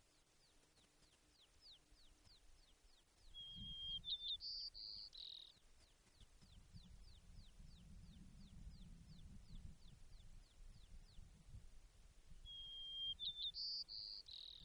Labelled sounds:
White-crowned Sparrow (Zonotrichia leucophrys)
- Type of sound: song